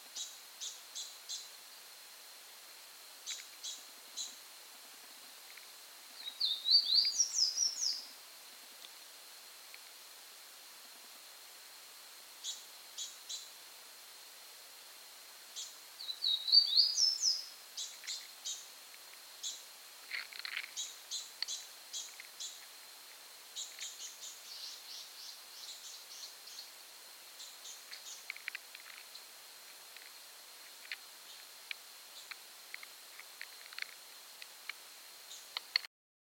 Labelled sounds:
Golden-crowned Warbler (Basileuterus culicivorus)
- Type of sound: song